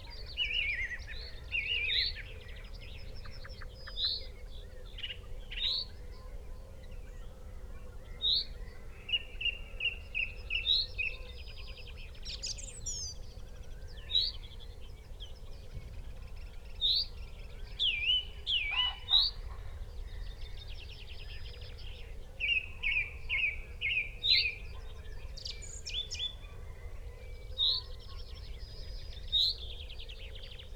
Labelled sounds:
Song Thrush (Turdus philomelos)
- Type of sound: song